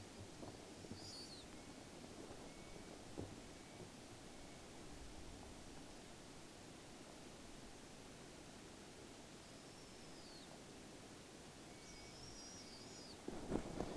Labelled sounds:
Snowy Owl (Bubo scandiacus)